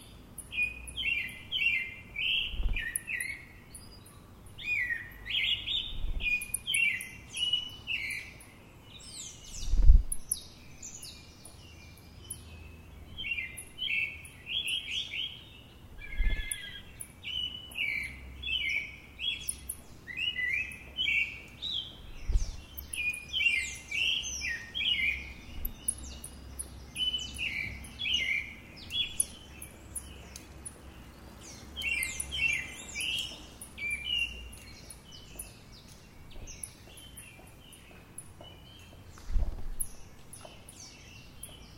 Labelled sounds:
Black-billed Thrush (Turdus ignobilis)
- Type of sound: dawn song